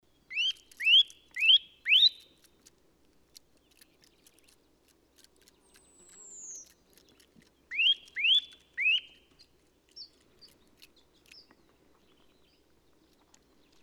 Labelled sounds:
Eurasian Nuthatch (Sitta europaea)
- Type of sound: call
- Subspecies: asiatica
- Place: Chuluut Gol, Mongolia
- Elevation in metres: 2240
- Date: 2013-05-24 08:10